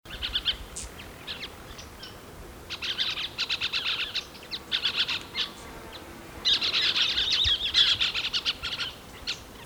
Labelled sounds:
Andean Parakeet (Bolborhynchus orbygnesius)
- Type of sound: call
- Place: Bosque Cachil, Peru
- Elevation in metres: 2500
- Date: 2010-07-20 07:20